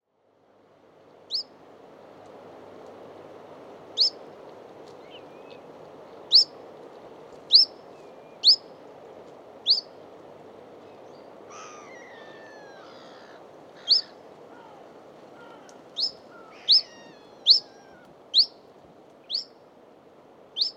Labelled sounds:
Common Chiffchaff (Phylloscopus collybita)
- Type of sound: call
- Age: adult, juvenile
- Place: Touza das Aceñas, O Carreirón, Arousa, Pontevedra, Galicia, Spain
- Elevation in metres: 0
- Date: 2023-11-18 12:00